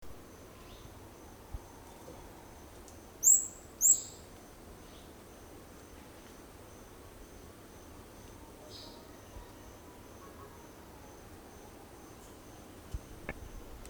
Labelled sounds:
Rufous-breasted Piculet (Picumnus rufiventris)
- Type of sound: call
- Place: Rio Branco, Rio Branco, Acre, Brazil
- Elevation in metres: 160
- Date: 2014-06-02 09:01